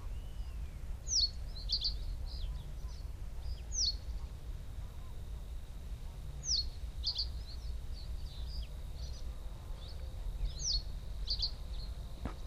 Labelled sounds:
Common Reed Bunting (Emberiza schoeniclus)
- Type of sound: song